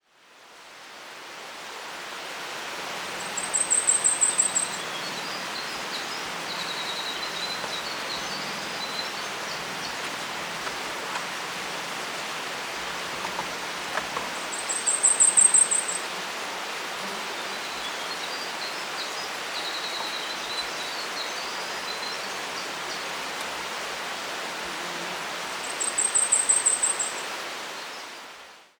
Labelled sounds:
Blackpoll Warbler (Setophaga striata)
- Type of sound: song
- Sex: male
- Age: adult
- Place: Mt. Washington Auto Rd, Coos Co., New Hampshire, United States
- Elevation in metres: 1100
- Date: 2017-06-10 17:38
- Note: spruce fir forest